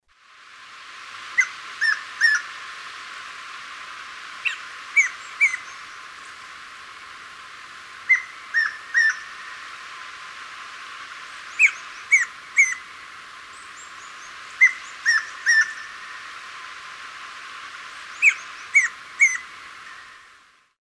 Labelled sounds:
Tawny Antpitta (Grallaria quitensis)
- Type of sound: song
- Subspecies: quitensis
- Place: Napo: N of Papallacta, Ecuador
- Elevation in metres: 4000